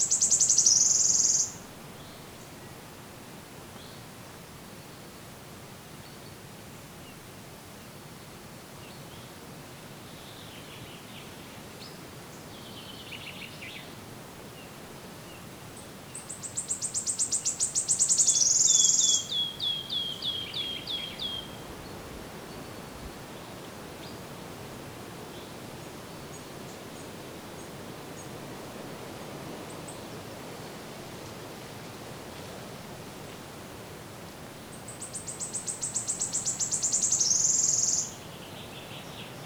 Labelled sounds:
Wood Warbler (Phylloscopus sibilatrix)